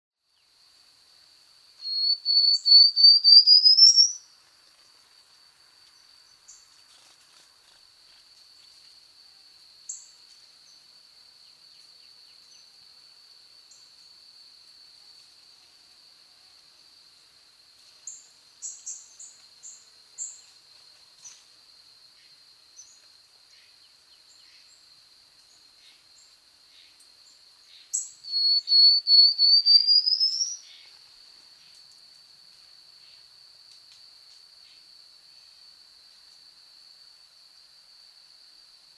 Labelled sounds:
Prairie Warbler (Setophaga discolor)
- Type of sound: song
- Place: Oak Hammock Trail, Merritt Island NWR, Brevard County, Florida, United States
- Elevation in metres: 0
- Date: 2014-04-10 09:48